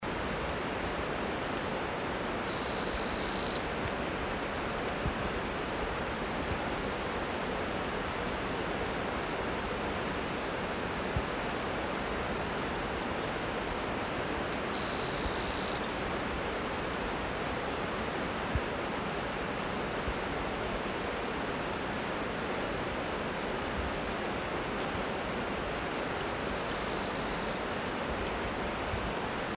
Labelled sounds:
Spotted Barbtail (Premnoplex brunnescens)
- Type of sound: call
- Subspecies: brunnescens
- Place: Zamora-Chinchipe: Reserva Tapichalaca, near Q. Cristopher Parson, Ecuador
- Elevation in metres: 2000
- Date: 2004-02-05 08:00